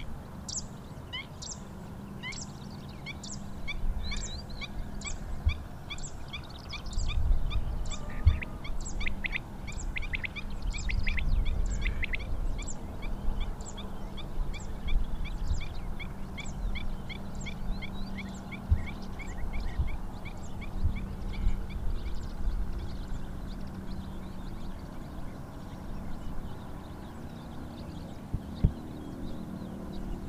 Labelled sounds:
Common Quail (Coturnix coturnix)
- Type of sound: song